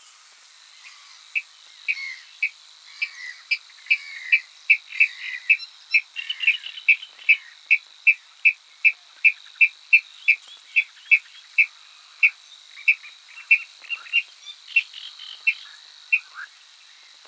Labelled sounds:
Water Rail (Rallus aquaticus)
- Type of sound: call